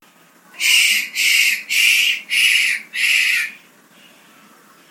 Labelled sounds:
Spotted Owlet (Athene brama)
- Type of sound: call
- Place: Bishnupur, Bankura, West Bengal, India
- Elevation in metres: 70
- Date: 2020-03-21 12:00